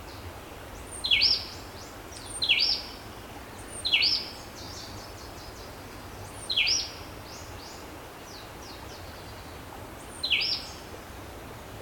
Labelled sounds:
Grey-breasted Wood Wren (Henicorhina leucophrys)